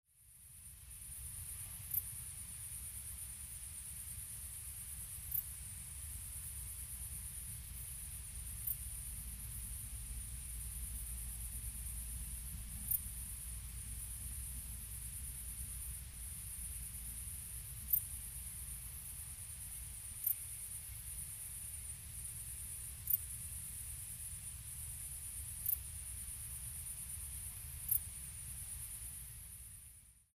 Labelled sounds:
Dark Bush-cricket (Pholidoptera griseoaptera)
- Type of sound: song
- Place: Turzyn, Mazowieckie Voivodeship, Poland
- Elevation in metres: 80
- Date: 2019-08-17 22:00
- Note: Habitat: meadows in river valley